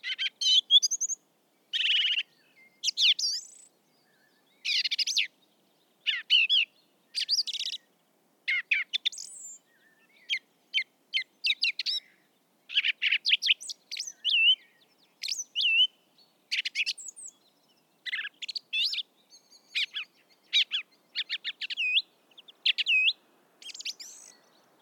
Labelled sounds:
Song Thrush (Turdus philomelos)
- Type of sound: song